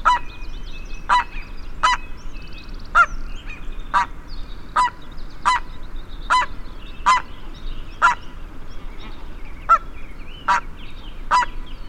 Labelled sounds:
Greylag Goose (Anser anser)